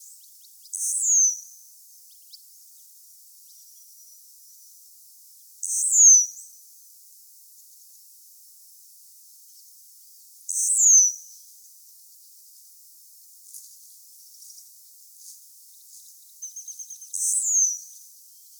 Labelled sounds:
Blue-black Grassquit (Volatinia jacarina)
- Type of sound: song
- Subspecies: splendens
- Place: Tres de Mayo, Emiliano Zapata, Morelos, Mexico
- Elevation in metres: 1500
- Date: 2020-07-26 08:00